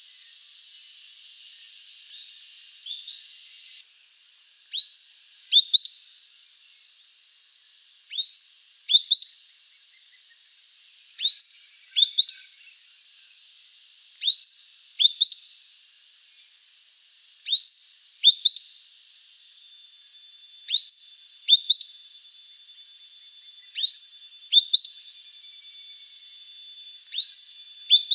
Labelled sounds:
Ochre-cheeked Spinetail (Synallaxis scutata)
- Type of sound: dawn song